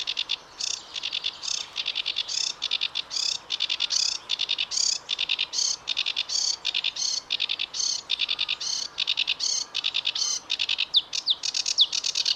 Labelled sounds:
Sedge Warbler (Acrocephalus schoenobaenus)